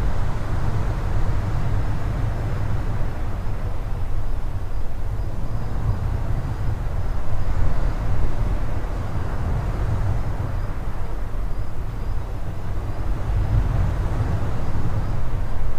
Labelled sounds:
White-rumped Swift (Apus caffer)